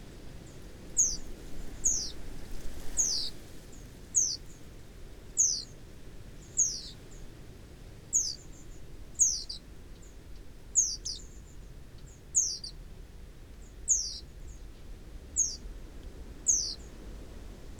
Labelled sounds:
Great Tit (Parus major)
- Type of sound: call
- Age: juvenile
- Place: Ryedale District (near Helperthorpe), North Yorkshire, England, United Kingdom
- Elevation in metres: 80
- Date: 2014-08-04 08:45
- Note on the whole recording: Great tit fledgling on the ground ... not filtered ... parabolic ... windy ... almost stepped on the irate little chap